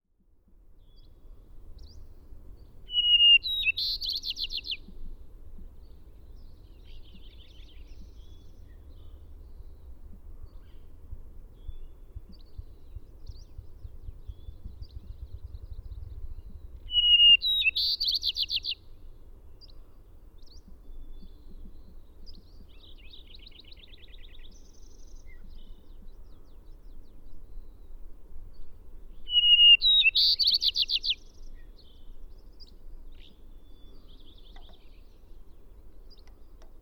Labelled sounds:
White-crowned Sparrow (Zonotrichia leucophrys)
- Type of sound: song
- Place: Pacific Creek, Grand Teton NP, Wyoming, United States
- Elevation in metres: 2077
- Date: 2007-06-27 08:26